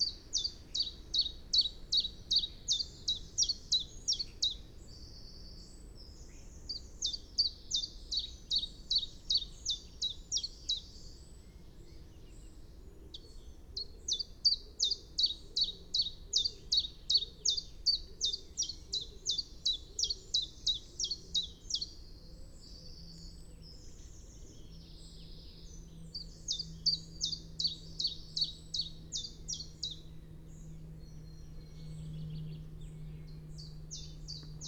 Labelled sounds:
Common Chiffchaff (Phylloscopus collybita)
- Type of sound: song